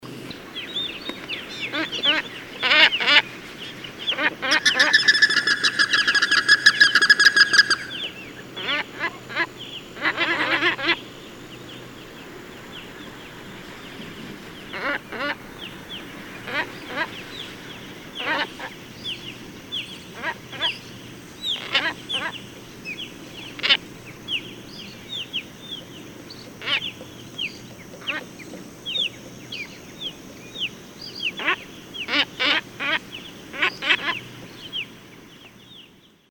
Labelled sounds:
White-faced Ibis (Plegadis chihi)
- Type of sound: flight call
- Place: Aquidauana, MS. Fazenda Aguapé, Brazil
- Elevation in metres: 128
- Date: 2004-07-17 10:31
- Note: Same flock, taking flight again